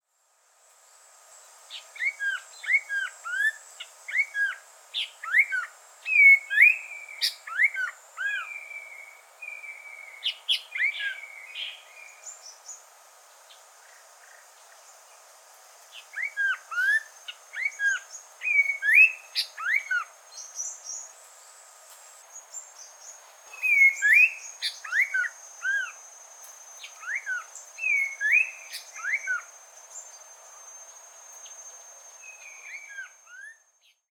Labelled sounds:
Abbott's Babbler (Malacocincla abbotti)
- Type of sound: call, song
- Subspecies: olivacea
- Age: adult
- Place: Perlis (near Kaki Bukit), Perlis, Malaysia
- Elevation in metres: 220
- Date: 2024-02-12 12:00